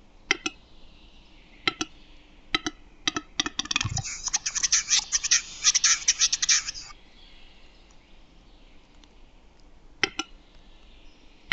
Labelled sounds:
Western Capercaillie (Tetrao urogallus)